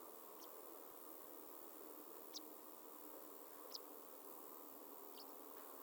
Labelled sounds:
White Wagtail (Motacilla alba)
- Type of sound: call, flight call
- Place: Lincent, Walloon Brabant, Wallonie, Belgium
- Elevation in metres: 80
- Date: 2021-08-21 08:53